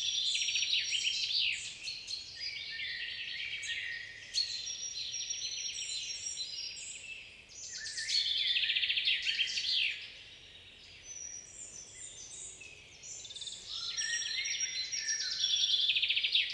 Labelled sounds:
Common Chaffinch (Fringilla coelebs)
- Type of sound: song